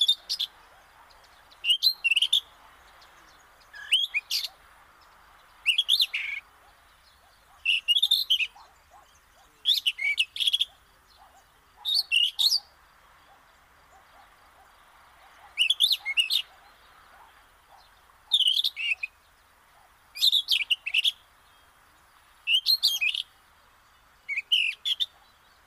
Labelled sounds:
Rufous-tailed Scrub Robin (Cercotrichas galactotes)
- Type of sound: song